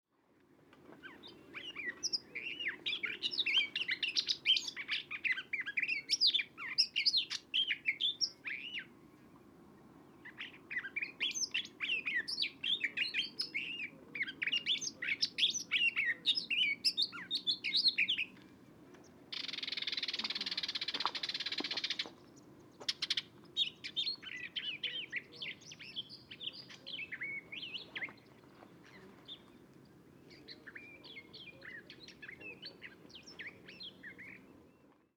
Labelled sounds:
Barred Warbler (Curruca nisoria)
- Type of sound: song
- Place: Geno protekted area, Iran
- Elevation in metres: 950
- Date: 2017-04-09 08:54